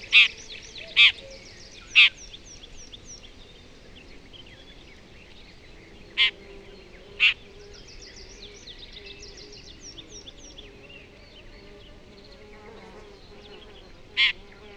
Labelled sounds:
Red-backed Shrike (Lanius collurio)
- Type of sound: song